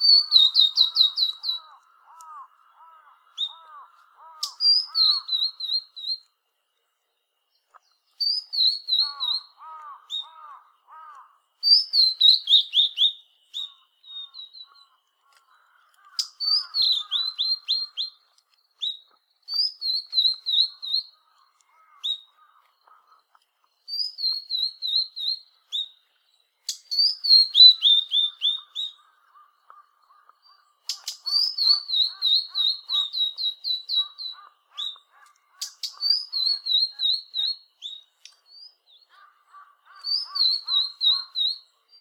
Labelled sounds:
Blue-and-white Flycatcher (Cyanoptila cyanomelana)
- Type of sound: alarm call